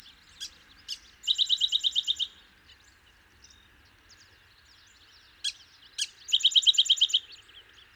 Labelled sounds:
Canyon Towhee (Melozone fusca)
- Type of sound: song
- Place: Laguna de Texcoco, Texcoco Municipality, Estado de México, Mexico
- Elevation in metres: 2200
- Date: 2022-08-18 07:04